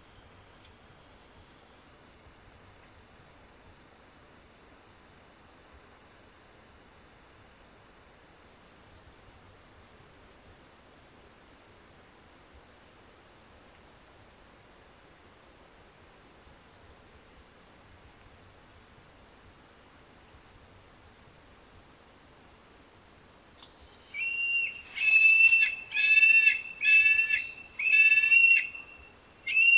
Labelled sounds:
Black-and-chestnut Eagle (Spizaetus isidori)
- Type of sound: call